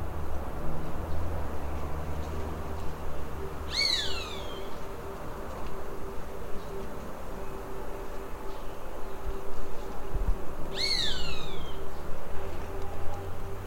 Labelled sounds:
Roadside Hawk (Rupornis magnirostris)